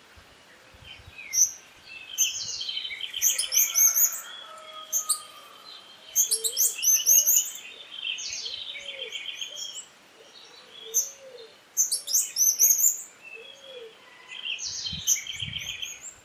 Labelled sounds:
Crowned Slaty Flycatcher (Griseotyrannus aurantioatrocristatus)
- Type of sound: song